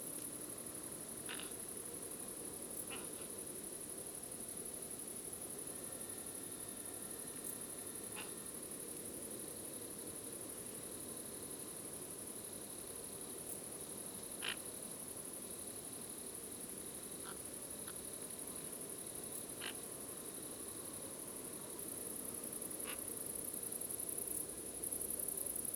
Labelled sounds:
Little Egret (Egretta garzetta)
- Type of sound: nocturnal flight call
- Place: Belz, Morbihan, Bretagne, France
- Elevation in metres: 10
- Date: 2021-07-22 00:00